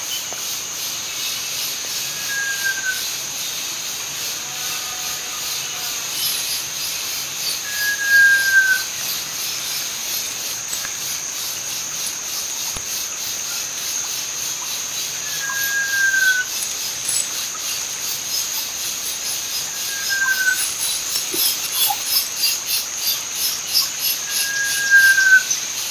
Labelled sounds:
Sunbittern (Eurypyga helias)
- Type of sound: song
- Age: adult
- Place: Setor Samambaia, mata seca, perto da UFG-Agronomia, Goiânia-Goiás, Brazil
- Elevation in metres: 750
- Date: 2020-02-20 10:07